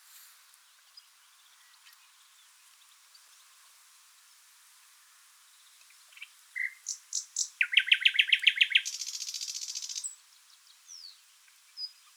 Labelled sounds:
Thrush Nightingale (Luscinia luscinia)
- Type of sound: song